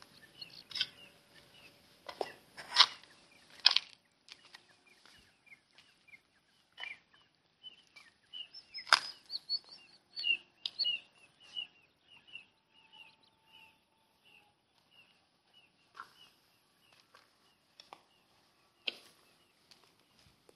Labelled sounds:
Little Ringed Plover (Charadrius dubius)
- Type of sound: call